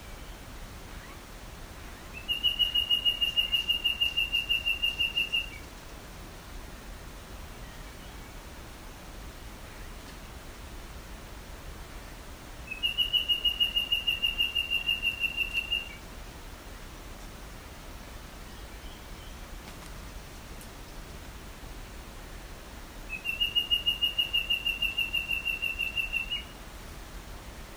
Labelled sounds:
Rufous-breasted Antpitta (Grallaricula leymebambae)
- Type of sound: song